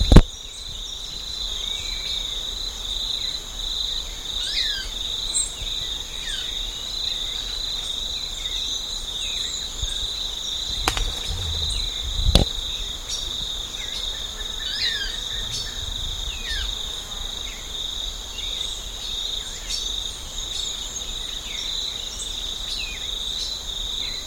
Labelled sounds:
Maranon Spinetail (Synallaxis maranonica)
- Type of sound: territorial calling?